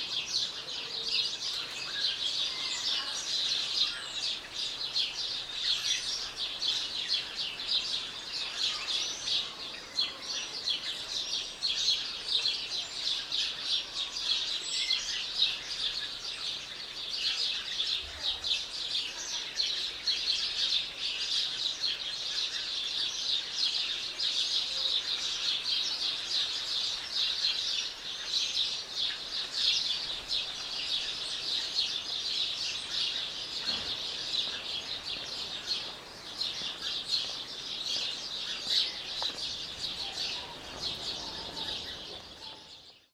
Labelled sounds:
House Sparrow (Passer domesticus)